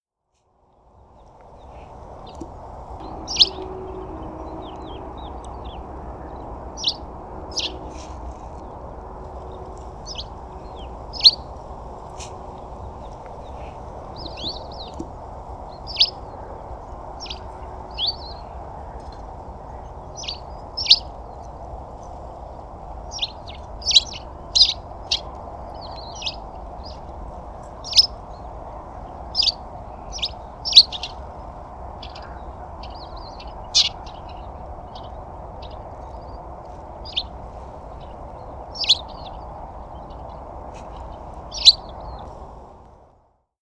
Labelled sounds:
Eurasian Tree Sparrow (Passer montanus)
- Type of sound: call
- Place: Cassano all'Ionio, Province of Cosenza, Calabria, Italy
- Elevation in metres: 0
- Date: 2022-02-04 09:22